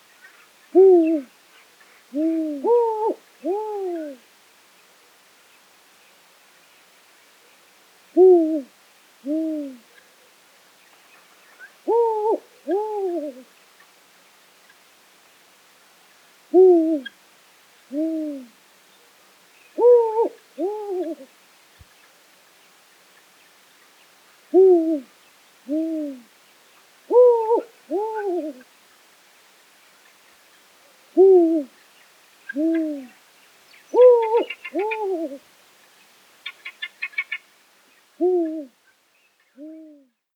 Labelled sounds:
Spotted Eagle-Owl (Bubo africanus)
- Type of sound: call